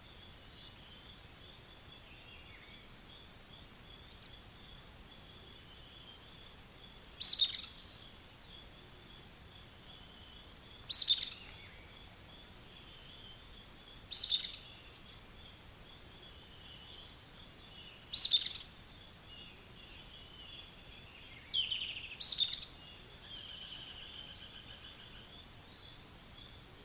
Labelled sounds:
Golden-crowned Flycatcher (Myiodynastes chrysocephalus)